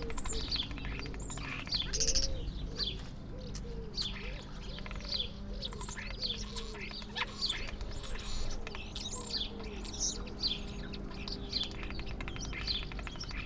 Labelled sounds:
Common Starling (Sturnus vulgaris)